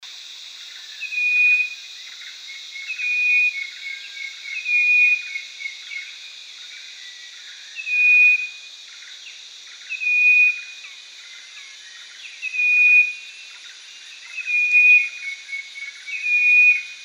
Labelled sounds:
Striped Wren-Babbler (Kenopia striata)
- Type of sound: song
- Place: Danum Valley Field Centre, Danum Valley, Sabah, Borneo, Malaysia
- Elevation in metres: 160
- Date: 2019-03-17 14:28